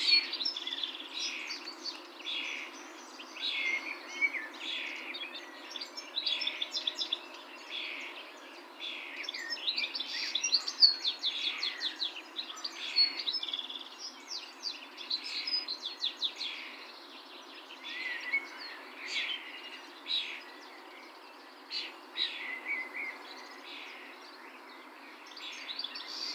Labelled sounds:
European Goldfinch (Carduelis carduelis)